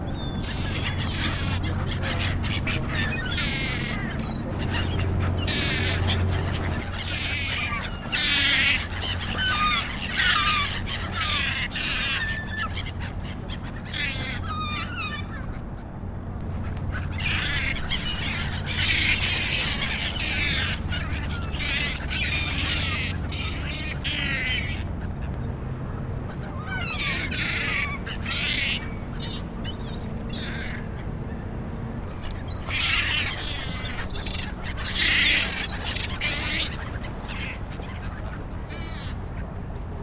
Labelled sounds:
Caspian Gull (Larus cachinnans)
- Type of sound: call, flight call
- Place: Hamburg, Hamburg, Germany
- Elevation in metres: 0
- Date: 2019-11-09 16:00